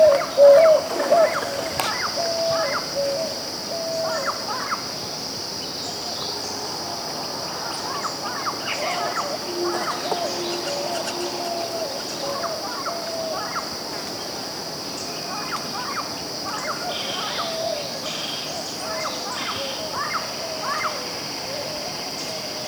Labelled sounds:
Yellow-naped Amazon (Amazona auropalliata)
- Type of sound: flight call
- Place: Chomes, Provincia de Puntarenas, Costa Rica
- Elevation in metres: 0
- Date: 2024-02-16 07:00